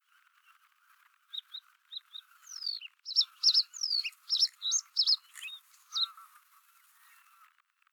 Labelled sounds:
Bluethroat (Luscinia svecica)
- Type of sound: song
- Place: De Ronde Venen (near Waverveen), De Ronde Venen, Utrecht, Netherlands
- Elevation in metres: -10
- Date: 2014-04-02 13:57